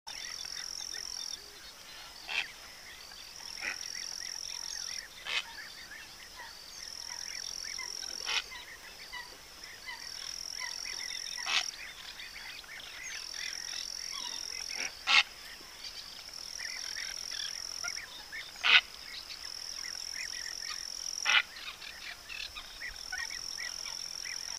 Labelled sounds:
Purple Heron (Ardea purpurea)
- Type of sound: flight call
- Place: brazo del este, sevilla, andalucía, Spain
- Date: 2016-03-29